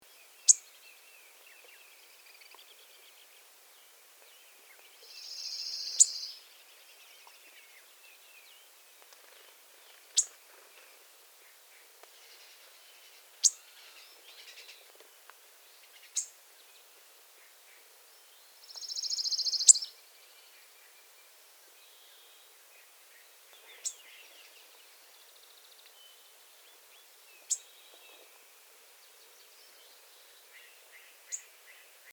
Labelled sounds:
Colima Warbler (Leiothlypis crissalis)
- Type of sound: call
- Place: Laguna Meadows Trail, Big Bend National Park, Brewster Co., Texas, United States
- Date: 2009-05-18 07:50